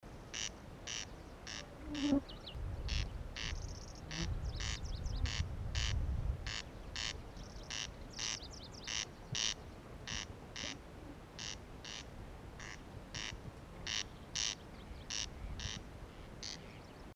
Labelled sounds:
Corn Crake (Crex crex)
- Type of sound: song
- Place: Tal'ka, Irkutsky District, Irkutsk Oblast, Russian Federation
- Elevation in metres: 480
- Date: 2012-06-25 20:30